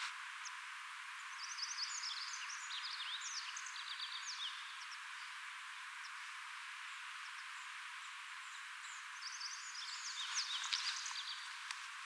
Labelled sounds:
Olive-backed Pipit (Anthus hodgsoni)
- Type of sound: call